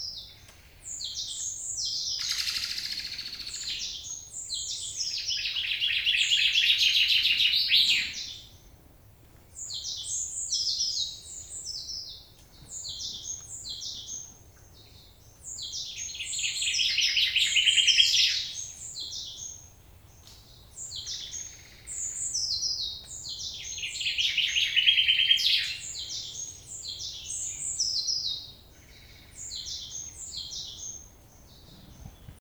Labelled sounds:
Common Chaffinch (Fringilla coelebs)
- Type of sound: song